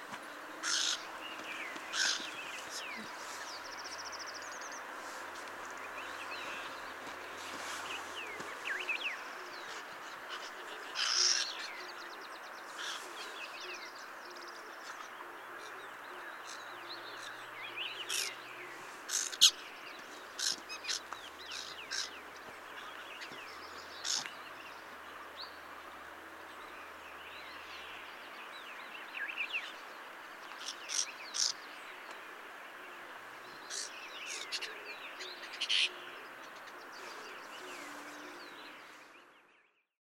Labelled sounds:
Giant Babax (Pterorhinus waddelli)